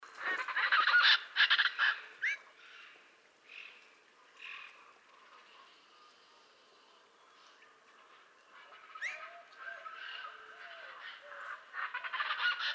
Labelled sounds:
Rufous-bellied Chachalaca (Ortalis wagleri)
- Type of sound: song
- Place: Cañón Cieneguilla, Alamos, Sonora, MX, Mexico
- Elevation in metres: 400
- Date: 2018-05-14 08:17
- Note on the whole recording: multiple groups